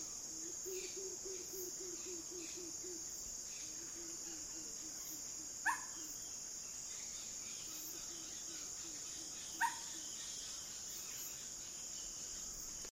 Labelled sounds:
Dusky Friarbird (Philemon fuscicapillus)